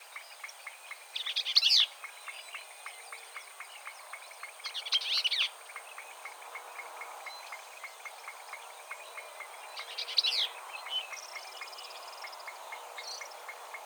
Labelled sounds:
Bell's Vireo (Vireo bellii)
- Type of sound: song
- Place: Privanzas Los Mochis Ahome, Sinaloa, Mexico
- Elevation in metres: 10
- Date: 2020-06-21 07:00